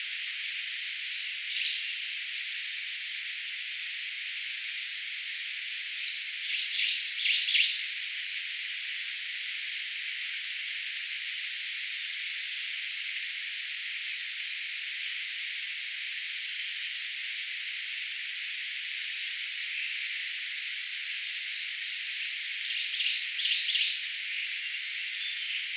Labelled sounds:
Evergreen Forest Warbler (Bradypterus lopezi)
- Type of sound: song
- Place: Uzunguni camp, Mafwemiro forest southern end, Mpwapwa, Dodoma Region, Tanzania
- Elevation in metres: 1913
- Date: 2019-06-20 06:43